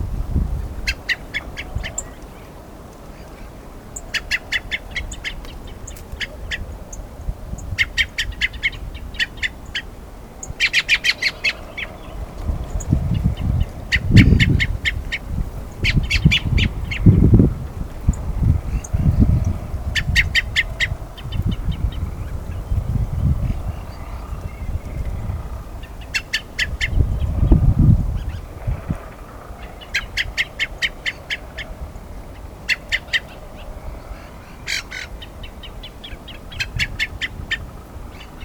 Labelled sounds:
Dusky Thrush (Turdus eunomus)